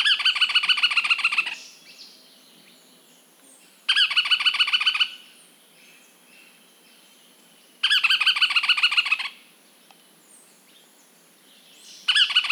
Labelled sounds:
White-eyed Foliage-gleaner (Automolus leucophthalmus)
- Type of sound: song